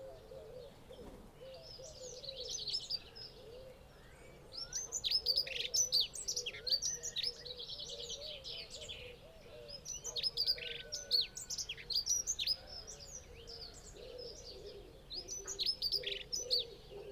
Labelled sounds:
Dunnock (Prunella modularis)
- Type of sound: song